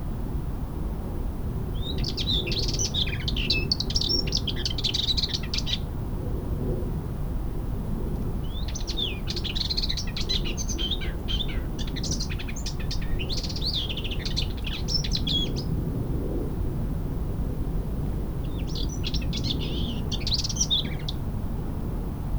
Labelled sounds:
Eastern Subalpine Warbler (Curruca cantillans)
- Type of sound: song